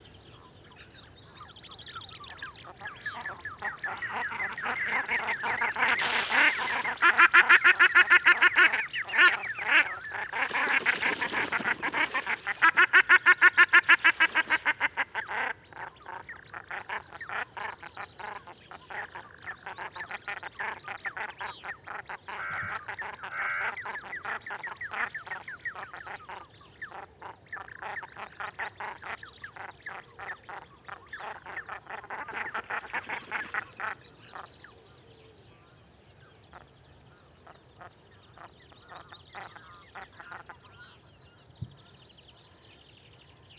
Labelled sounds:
Common Shelduck (Tadorna tadorna)
- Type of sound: call
- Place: Faxfleet, East Riding of Yorkshire, England, United Kingdom
- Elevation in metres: 0
- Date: 2023-04-09 07:00
- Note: 2 pairs greeting